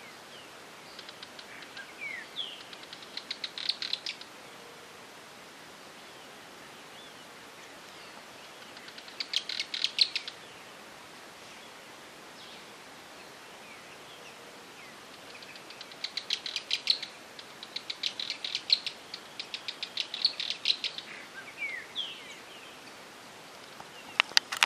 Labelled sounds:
Tawny-crowned Pygmy Tyrant (Euscarthmus meloryphus)